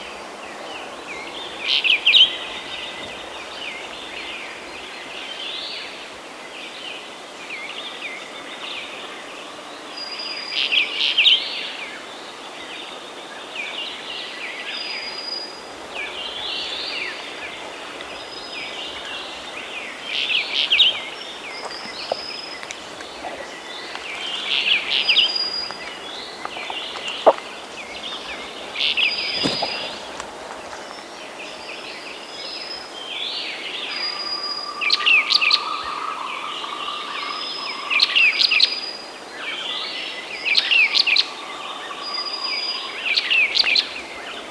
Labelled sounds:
Brown Bullfinch (Pyrrhula nipalensis)
- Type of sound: song